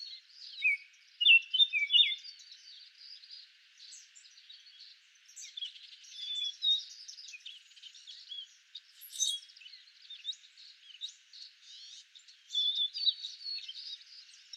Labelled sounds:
Baltimore Oriole (Icterus galbula)